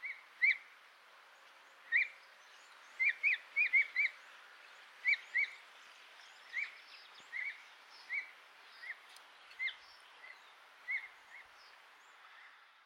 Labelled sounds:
Neumann's Starling (Onychognathus neumanni)
- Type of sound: call